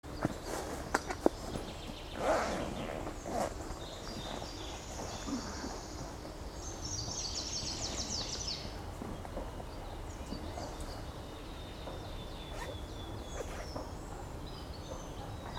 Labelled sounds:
Wood Warbler (Phylloscopus sibilatrix)
- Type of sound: song
- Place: Viktoriya, gorod Cheboksary, Chuvashia, Russian Federation
- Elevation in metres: 120
- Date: 2018-05-15 09:00